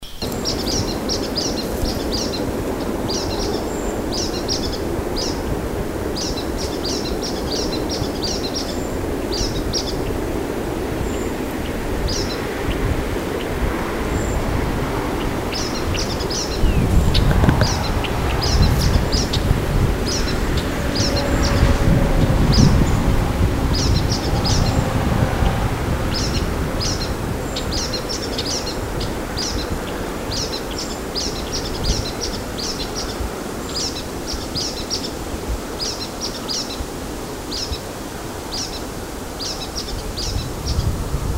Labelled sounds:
Brown-headed Nuthatch (Sitta pusilla)
- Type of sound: call
- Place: Cove Park, Knoxville, Tenneessee, United States
- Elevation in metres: 125
- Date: 2009-06-12